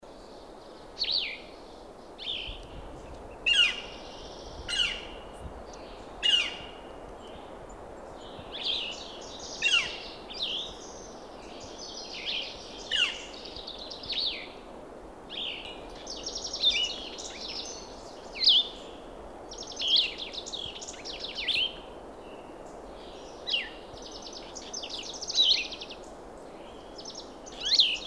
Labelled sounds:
Cassin's Vireo (Vireo cassinii)
- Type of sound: song
- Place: Observatorio area, Sierra San Pedro Martir, Baja California, Mexico
- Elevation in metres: 2500
- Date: 2006-05-10
- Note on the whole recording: one of multiple cuts involving a pair of bright birds resembling lucasanus, improbable on range, but not looking like nominate; this cut including birds from both pairs and the actual battle